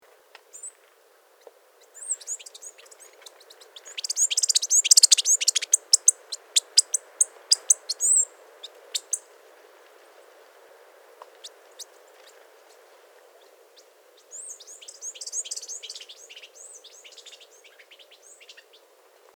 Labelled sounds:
Five-striped Sparrow (Amphispizopsis quinquestriata)
- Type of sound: call
- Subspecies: septentrionalis
- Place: California Gulch, Santa Cruz Co., Arizona, United States
- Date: 2009-05-21 18:10
- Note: Chatter calls, unfortunately somewhat distorted due to the gain being too high